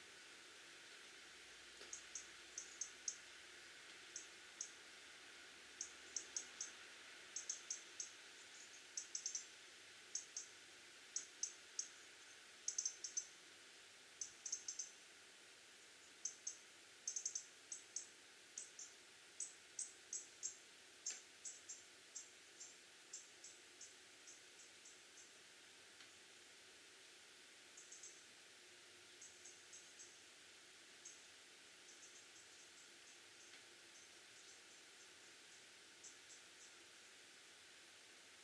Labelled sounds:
European Robin (Erithacus rubecula)
- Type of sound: call